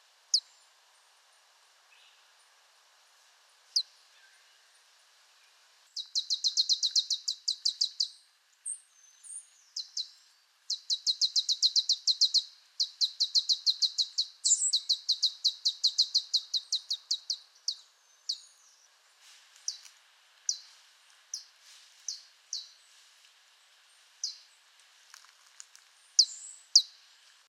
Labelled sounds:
Rufous-capped Brushfinch (Atlapetes pileatus)
- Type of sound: song
- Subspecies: dilutus
- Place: Reserva de la Chara Pinta (Tufted Jay Preserve), Sinaloa, Mexico
- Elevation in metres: 2100
- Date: 2019-04-20 16:12
- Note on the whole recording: interval altered at 1:07 and 1:20; from low in shrubbery; single notes, then rapid series after 1:06